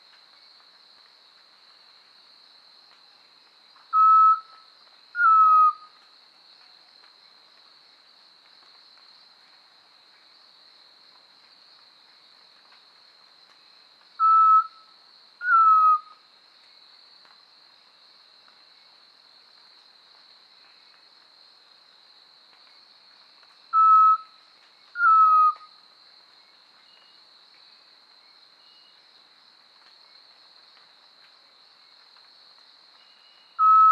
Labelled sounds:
Mindanao Scops Owl (Otus mirus)
- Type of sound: song